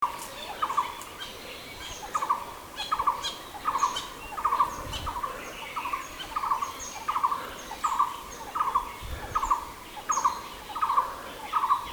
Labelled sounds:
Blue-throated Barbet (Psilopogon asiaticus)
- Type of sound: song
- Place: Putao, Kachin, Myanmar
- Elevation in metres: 950
- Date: 2014-11-26 08:00